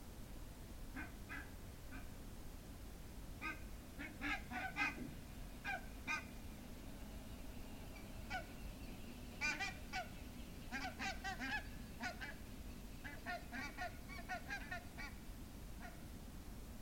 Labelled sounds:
Barnacle Goose (Branta leucopsis)
- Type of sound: flight call
- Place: Culemborg, Culemborg, Gelderland, Netherlands
- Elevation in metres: 0
- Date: 2018-09-29 04:39